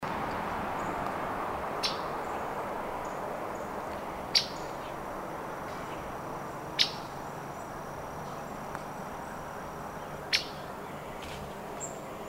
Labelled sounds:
Scarlet Tanager (Piranga olivacea)
- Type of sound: call
- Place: Foothills Parkway, Walland, Tennessee, United States
- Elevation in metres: 1200
- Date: 2011-09-28
- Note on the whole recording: Feeding on berries in a Dogwood